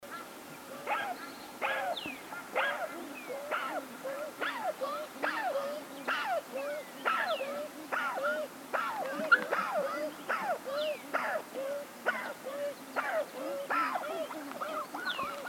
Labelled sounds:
African Sacred Ibis (Threskiornis aethiopicus)
- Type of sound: call
- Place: Houdenbek Farm campsite, Breede River DC, Cape Winelands, Western Cape, South Africa
- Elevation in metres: 1000
- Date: 2019-10-22 05:38